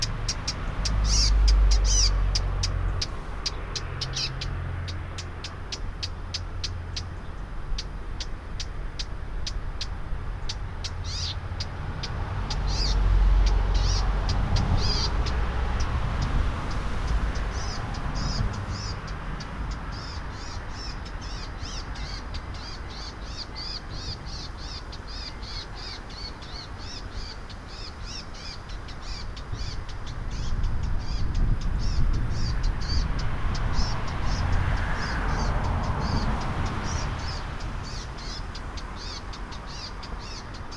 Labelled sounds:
Eurasian Blackcap (Sylvia atricapilla)
- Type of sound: alarm call
- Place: Malcesine, Provincia di Verona, Veneto, Italy
- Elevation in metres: 70
- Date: 2021-03-14 11:00